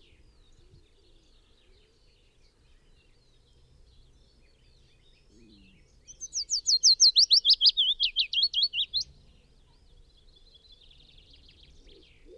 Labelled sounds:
Willow Warbler (Phylloscopus trochilus)
- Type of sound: song